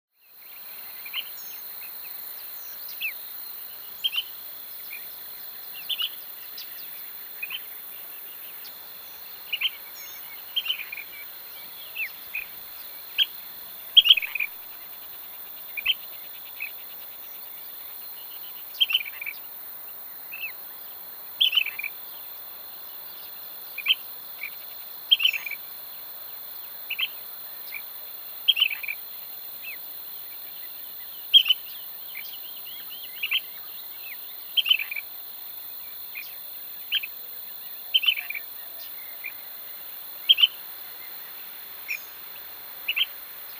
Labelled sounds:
Ash-throated Flycatcher (Myiarchus cinerascens)
- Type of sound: call, dawn song
- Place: Falcon County Park (near Falcon State Park), Starr Co, Texas, United States
- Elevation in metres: 100
- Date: 2015-05-10 07:46
- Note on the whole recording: towards end of recording it saw me and made some calls typical south Texas wind